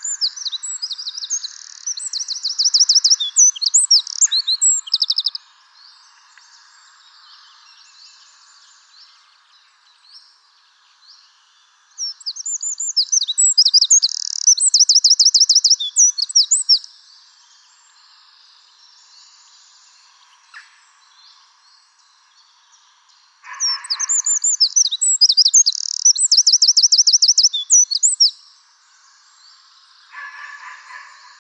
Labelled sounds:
Dunnock (Prunella modularis)
- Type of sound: song
- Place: Meadow Nannhofen, Oberbayern, Bayern, Germany
- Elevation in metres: 550
- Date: 2018-04-22 06:30